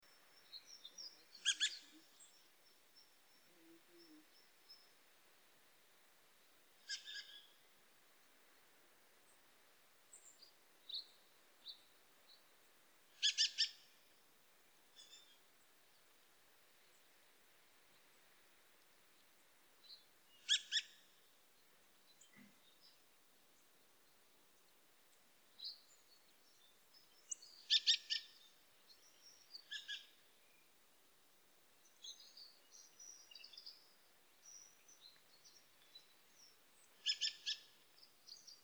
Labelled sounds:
Dusky Thrush (Turdus eunomus)
- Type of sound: call
- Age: adult
- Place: Cape Nanhui, China
- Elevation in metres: 0
- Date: 2020-04-11 7:32